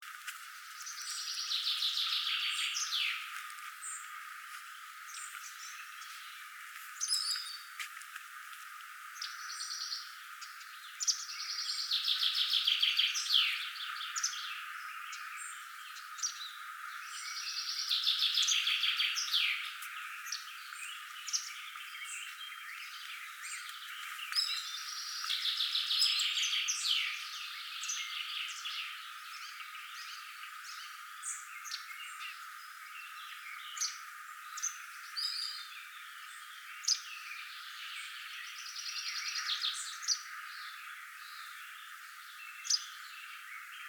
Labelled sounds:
Common Chaffinch (Fringilla coelebs)
- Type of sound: song
- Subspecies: coelebs
- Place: Cheboksary, gorod Cheboksary, Республика Чувашская - Чувашия, Russian Federation
- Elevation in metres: 190
- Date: 2014-06-03 14:30